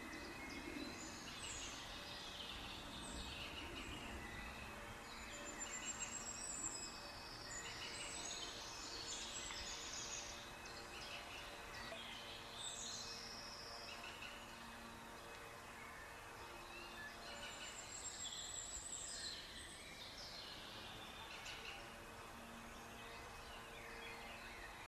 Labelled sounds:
Middle Spotted Woodpecker (Dendrocoptes medius)
- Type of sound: flight call